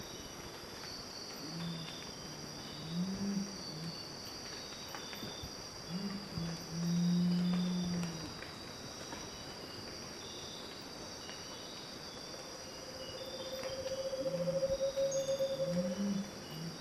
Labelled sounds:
Nocturnal Curassow (Nothocrax urumutum)
- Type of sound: song
- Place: Rio Bigal Reserve, Orellana, Ecuador
- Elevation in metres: 950
- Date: 2014-12-01 05:30
- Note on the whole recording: A bird calling in the early morning with a scaled antpitta in the background